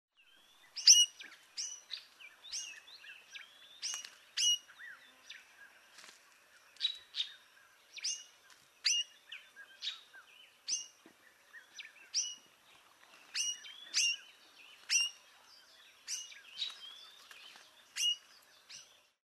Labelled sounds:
Dark-backed Weaver (Ploceus bicolor)
- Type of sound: call
- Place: Mkhuze Game Reserve, Kwazulu-Natal, South Africa
- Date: 2014-11-05 06:00